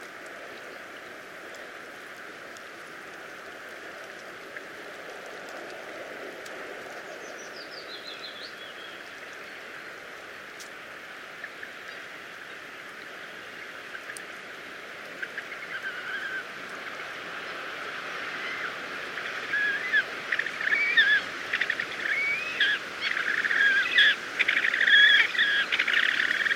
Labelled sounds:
Horned Grebe (Podiceps auritus)